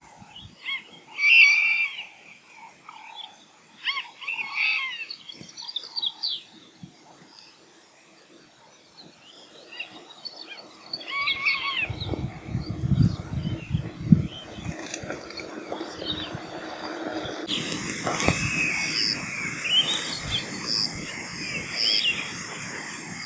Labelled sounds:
Long-crested Eagle (Lophaetus occipitalis)
- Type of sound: flight call
- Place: Greytown, (South) Umzinyathi DC, KwaZulu-Natal, South Africa
- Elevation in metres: 1000
- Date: 2014-10-05 09:10